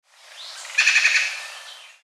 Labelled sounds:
Black-chested Jay (Cyanocorax affinis)
- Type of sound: call, chatter call
- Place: Panama Volcan Lakes, Chiriqui province, Panama
- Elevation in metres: 1100
- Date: 2005-07-14